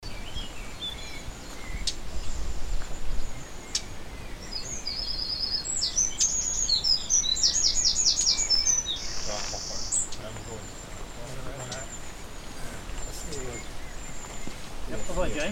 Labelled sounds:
Blyth's Reed Warbler (Acrocephalus dumetorum)
- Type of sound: call
- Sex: male
- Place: Great Britain (near Barton-upon-Humber), North Lincolnshire, England, United Kingdom
- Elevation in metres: 0
- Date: 2020-06-07 12:00
- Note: singing from edge of seedbed and in hedge of hawthorn and wild rose and ash and feeding low down in nettles; mimicking many species including Beeater, Quail, Swallow, Chaffinch and Great Tit